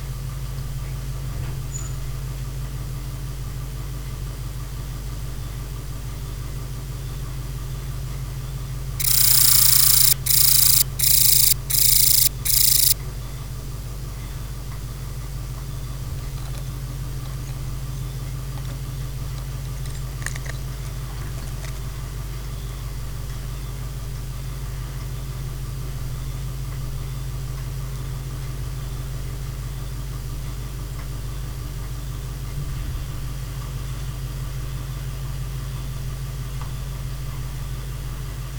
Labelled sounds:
Gavrogo Bush-cricket (Rhacocleis crypta)
- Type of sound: calling song